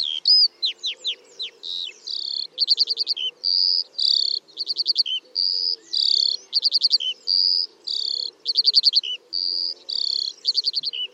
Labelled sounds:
Eurasian Skylark (Alauda arvensis)
- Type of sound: song